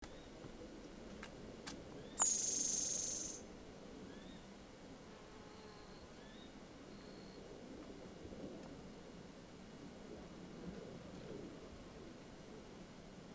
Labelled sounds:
White-sided Flowerpiercer (Diglossa albilatera)
- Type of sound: trill
- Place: Parque Natural Munchique, sector Romelia, Colombia
- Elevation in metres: 2450
- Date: 2010-02-04 11:00
- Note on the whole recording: not seen 90 percent sure of ID